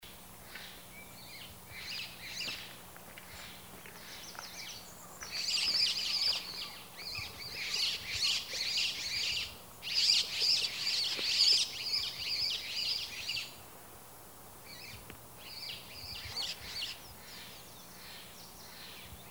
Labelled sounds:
Dwarf Jay (Cyanolyca nanus)
- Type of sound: call
- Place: Cerro San Felipe, Oaxaca, Mexico
- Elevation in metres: 2800
- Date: 2007-02-26 09:30
- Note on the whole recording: Natural vocalizations, possibly some soft-song. Flock of several (5-7?) individuals. In humid pine-oak forest